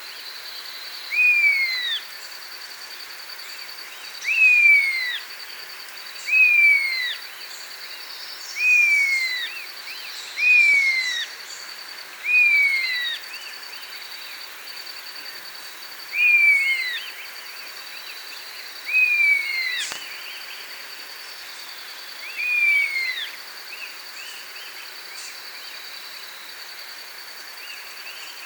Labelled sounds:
Tufted Antshrike (Mackenziaena severa)
- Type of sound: whistle